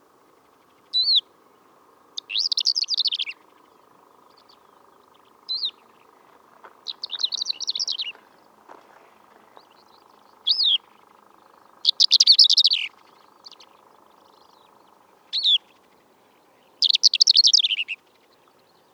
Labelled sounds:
Greater Short-toed Lark (Calandrella brachydactyla)
- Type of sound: song